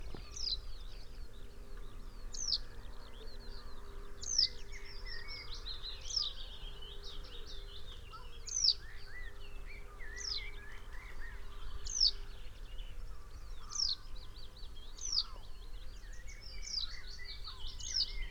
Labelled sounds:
Western Yellow Wagtail (Motacilla flava)
- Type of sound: call
- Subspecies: flavissima
- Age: adult
- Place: Ryedale District (near Helperthorpe), North Yorkshire, England, United Kingdom
- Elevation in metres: 80
- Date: 2020-04-25 06:51